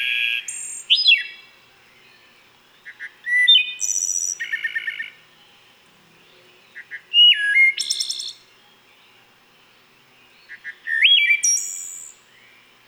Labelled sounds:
Wood Thrush (Hylocichla mustelina)
- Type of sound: dawn song